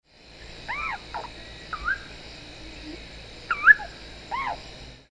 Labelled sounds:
Short-tailed Nighthawk (Lurocalis semitorquatus)
- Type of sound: song
- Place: Santa Ines, San Rafael, Itapua, Paraguay
- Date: 2001-11-23